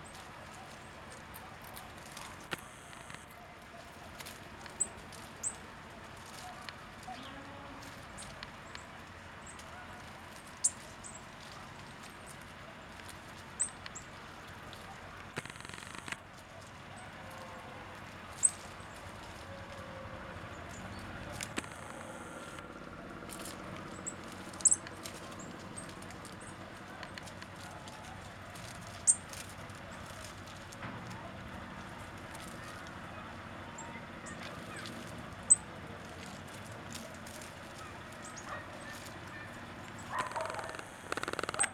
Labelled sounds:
Coal Tit (Periparus ater)
- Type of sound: call